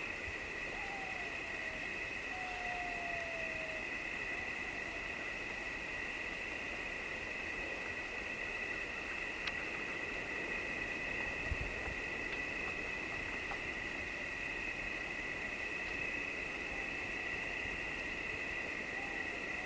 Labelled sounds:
Fea's Petrel (Pterodroma feae)